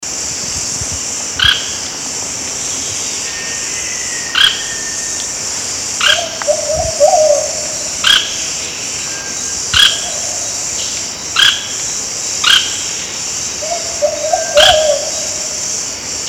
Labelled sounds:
Buff-cheeked Tody-Flycatcher (Poecilotriccus senex)
- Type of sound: song
- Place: Nova Olinda do Norte, State of Amazonas, Brazil
- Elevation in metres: 20
- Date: 2007-01-08 09:30